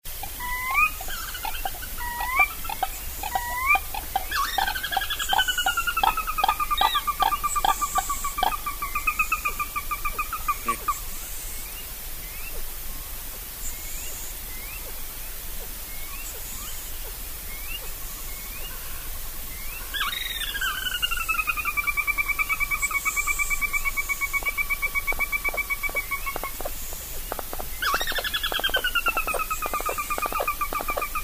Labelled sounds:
Sora (Porzana carolina)
- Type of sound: call, song
- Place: Sasman No. 336 (near Margo), Division No. 10, Saskatchewan, Canada
- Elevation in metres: 550
- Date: 2013-05-18 00:00